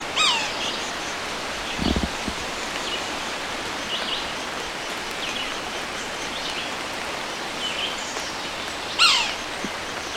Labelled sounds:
Yellow-bellied Sapsucker (Sphyrapicus varius)
- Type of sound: call
- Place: Torsey Pond Nature Preserve, Readfield, Kennebec County, Maine, United States
- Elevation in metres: 100
- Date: 2016-06-16 11:00
- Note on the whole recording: Calls from an adult and faint begging calls from a chick in a nest hole. Recorded in a wet, mixed northern hardwood forest shortly after light rain. Equipment: Sony PCM-M10 and a Sennheiser ME67. Edits to the file: trimmed and normalized to -3 dB